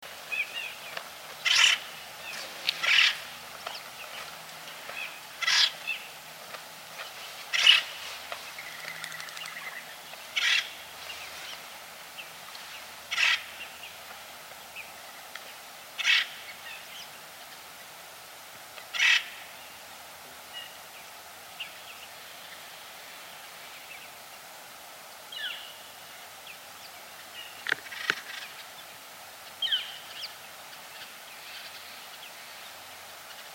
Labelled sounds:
Acorn Woodpecker (Melanerpes formicivorus)
- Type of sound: call
- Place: William Finley NWR Headquarters, Benton County, Oregon, United States
- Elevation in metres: 100
- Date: 2018-12-30 11:23